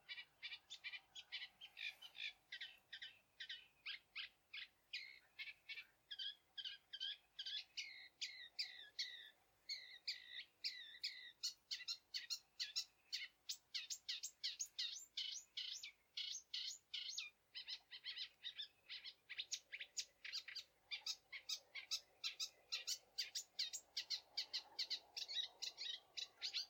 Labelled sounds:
Eurasian Reed Warbler (Acrocephalus scirpaceus)
- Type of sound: song